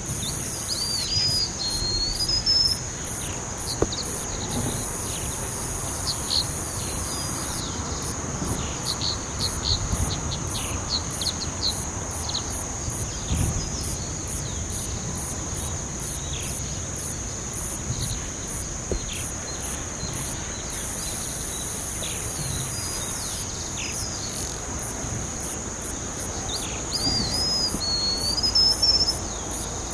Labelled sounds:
White-naped Xenopsaris (Xenopsaris albinucha)
- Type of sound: song